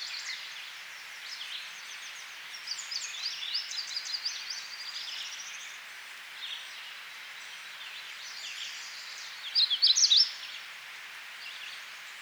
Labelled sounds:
Magnolia Warbler (Setophaga magnolia)